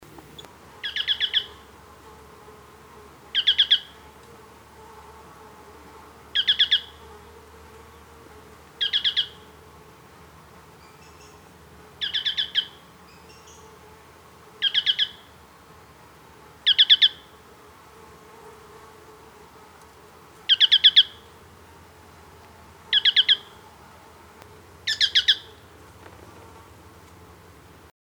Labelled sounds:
Mouse-colored Tapaculo (Scytalopus speluncae)
- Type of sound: call
- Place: Estrada da Graciosa, Paraná state, Brazil
- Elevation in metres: 850
- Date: 2002-07-03 09:41